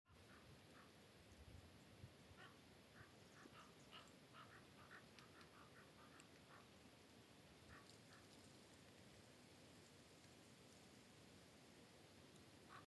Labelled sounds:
Northern Raven (Corvus corax)
- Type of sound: flight call
- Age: adult
- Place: San Giovanni in Fiore, Province of Cosenza, Calabria, Italy
- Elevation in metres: 1000
- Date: 2023-01-06 12:00